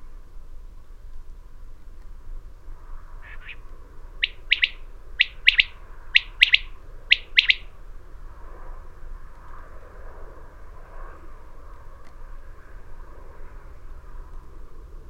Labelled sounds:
Common Quail (Coturnix coturnix)
- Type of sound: call